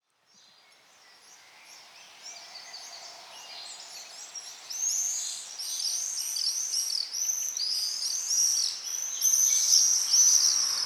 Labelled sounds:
Common Swift (Apus apus)
- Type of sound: flight call
- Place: Ribeira da Assêca - Ponte São Domingos, Tavira, Faro, Portugal
- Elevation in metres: 10
- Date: 2022-05-14 10:26